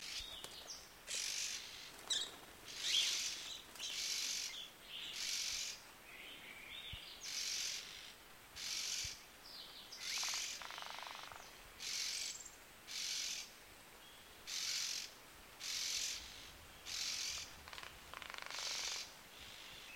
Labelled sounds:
Pale Flycatcher (Melaenornis pallidus)
- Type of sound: begging call, call
- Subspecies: pallidus
- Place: Parc National de la Comoé, northern area., Ivory Coast
- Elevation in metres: 260
- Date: 2016-05-02 07:00
- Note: A family group in a wooded savannah. The call of a Lesser blue-eared starling can be heard at the beginning of the recording